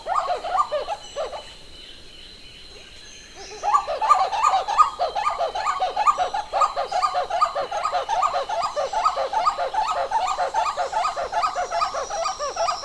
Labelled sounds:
Spot-winged Wood Quail (Odontophorus capueira)